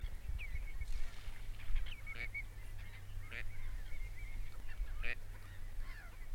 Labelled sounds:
Gadwall (Mareca strepera)
- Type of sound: call
- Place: Great Britain (near Titchwell), Norfolk, England, United Kingdom
- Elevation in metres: 10
- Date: 2020-05-20 18:00